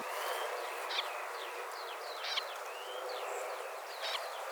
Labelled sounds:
Common Snipe (Gallinago gallinago)
- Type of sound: flight call
- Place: Zwevegem, West-Vlaanderen, Vlaams Gewest, Belgium
- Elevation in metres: 60
- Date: 2015-03-13 07:26